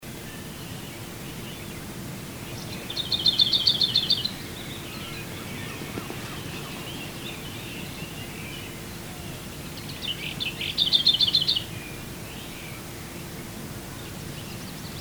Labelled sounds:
Lesser Whitethroat (Curruca curruca)
- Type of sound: song
- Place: Hallands Väderö, Sweden
- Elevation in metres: 5
- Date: 2010-05-27 15:15